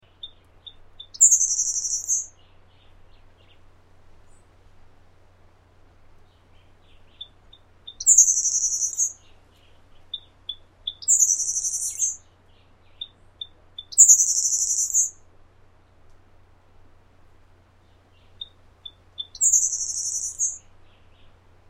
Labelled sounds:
Black-faced Grassquit (Melanospiza bicolor)
- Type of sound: song
- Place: Andros, Bahamas
- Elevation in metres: 0
- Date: 2010-04-25